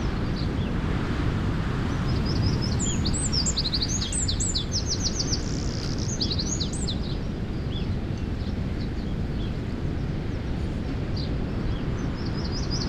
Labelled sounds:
Eurasian Wren (Troglodytes troglodytes)
- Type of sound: song